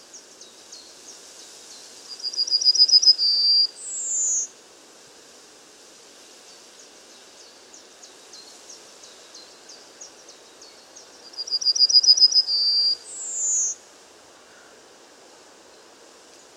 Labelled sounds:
Yellowhammer (Emberiza citrinella)
- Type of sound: song